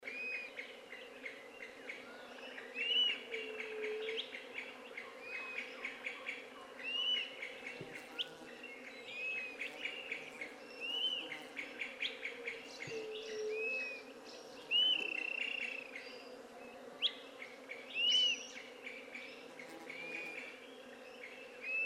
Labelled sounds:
Dusky-capped Flycatcher (Myiarchus tuberculifer)
- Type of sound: dawn song
- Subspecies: olivascens
- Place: Cañón Cieneguilla, Alamos, Sonora, MX, Mexico
- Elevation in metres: 400
- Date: 2018-05-14 05:19